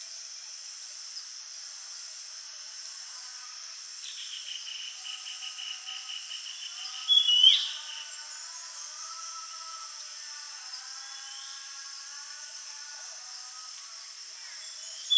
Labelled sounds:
Javan Black-capped Babbler (Pellorneum capistratum)
- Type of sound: song
- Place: Kecamatan Nyalindung, Kabupaten Sukabumi, Jawa Barat, Indonesia
- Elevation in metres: 800
- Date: 2023-03-30 07:00
- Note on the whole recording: Normalized to -3dB, high pass filter 1000 hz 12 dB. Starting with Javan Kingfisher at 0:05 followed by Black-capped Babbler at 0:07, Collared Kingfisher at 0:38 and olive-bakced sunbird at 0:50